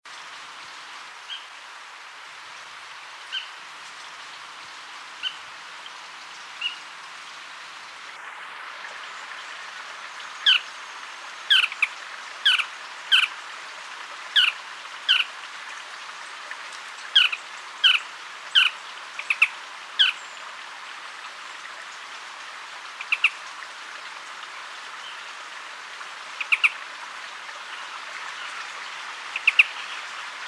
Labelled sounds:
Ochre-flanked Tapaculo (Eugralla paradoxa)
- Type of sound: alarm call, call, song
- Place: Río Lenca, Parque Nacional Alerce Andino, Llanquihue, Los Lagos, Chile
- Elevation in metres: 150
- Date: 2020-03-01 13:30
- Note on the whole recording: DCB 804-7, natural call, alarm call and song after play-back